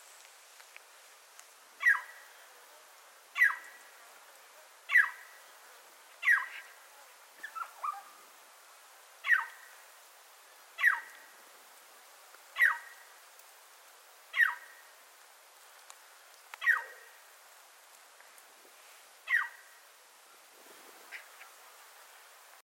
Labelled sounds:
Black-headed Oriole (Oriolus larvatus)
- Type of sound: call